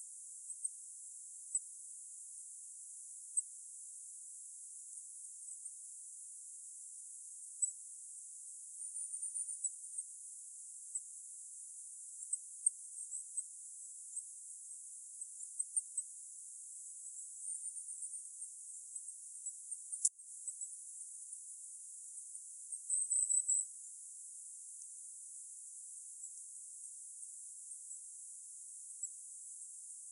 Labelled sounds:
Goldcrest (Regulus regulus)
- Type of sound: call